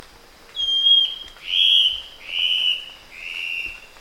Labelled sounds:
Black-spotted Bare-eye (Phlegopsis nigromaculata)
- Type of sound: song
- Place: Parauapebas, Pará, Brazil
- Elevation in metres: 550
- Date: 2022-04-13 07:30